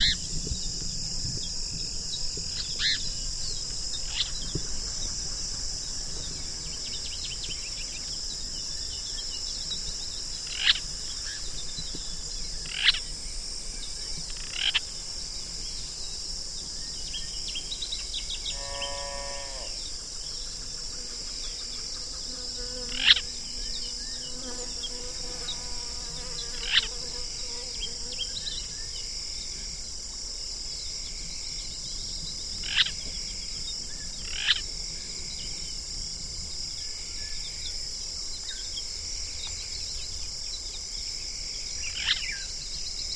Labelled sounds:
White-throated Flycatcher (Empidonax albigularis)
- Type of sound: song
- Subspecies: albigularis
- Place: Mecayapan, Veracruz, Mexico
- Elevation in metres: 550
- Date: 2017-06-28 10:30